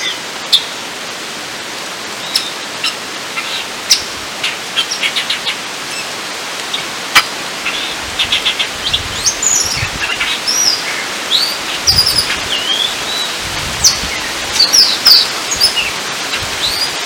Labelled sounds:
Epaulet Oriole (Icterus cayanensis)
- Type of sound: song